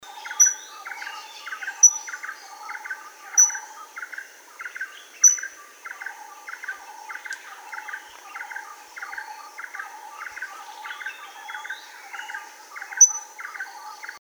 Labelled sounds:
Pale-legged Leaf Warbler (Phylloscopus tenellipes)
- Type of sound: call
- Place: Cát Tiên National Park, Tân Phú, Dong Nai, Vietnam
- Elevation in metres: 140
- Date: 2014-03-14 07:20